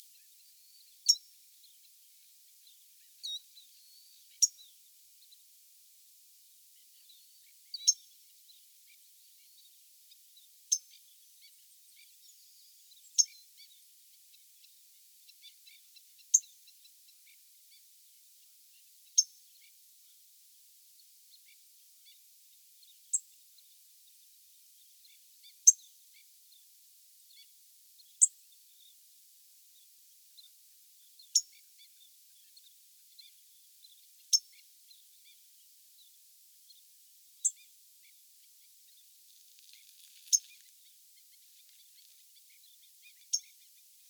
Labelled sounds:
Blue Grosbeak (Passerina caerulea)
- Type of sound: call
- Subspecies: eurhyncha
- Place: Mexico City, Federal District, laguna de San Gregorio Atpulco, Mexico
- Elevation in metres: 2200
- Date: 2020-09-03 07:30